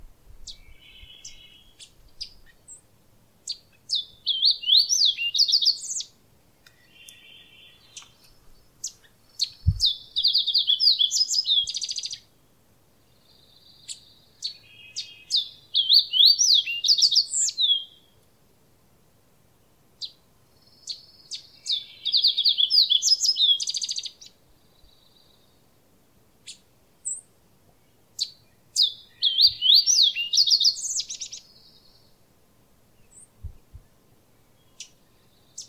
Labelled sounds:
Sooty Fox Sparrow (Passerella unalaschcensis)
- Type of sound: song
- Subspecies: sinuosa
- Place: Elmendorf Air Force Base, Anchorage, Alaska, United States
- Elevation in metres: 60
- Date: 2017-05-27 08:20
- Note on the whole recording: sinuosa 2 in photos